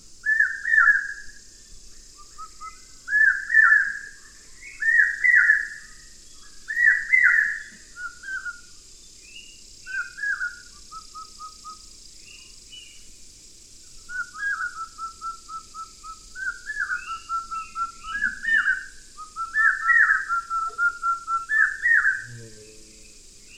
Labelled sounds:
Common Hawk-Cuckoo (Hierococcyx varius)
- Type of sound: call